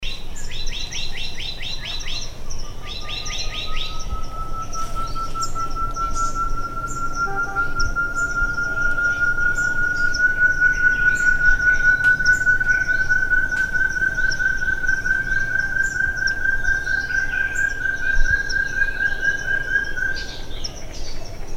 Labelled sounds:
Orange-necked Partridge (Arborophila davidi)
- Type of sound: call, song
- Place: Seima Biodiversity Conservation Area - trails behind HQ, Cambodia
- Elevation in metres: 160
- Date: 2012-03-18 07:00